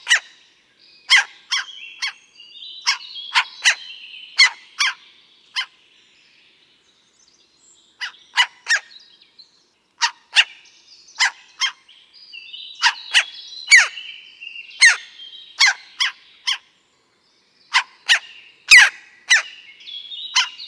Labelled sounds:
European Green Woodpecker (Picus viridis)
- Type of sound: begging call